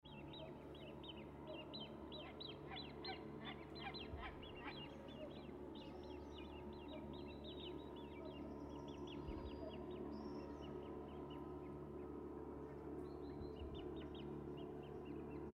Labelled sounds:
Great Crested Grebe (Podiceps cristatus)
- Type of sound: call
- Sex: female
- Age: juvenile
- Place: Łąka, pszczyński, śląskie, Poland
- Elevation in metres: 260
- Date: 2016-07-21 8:30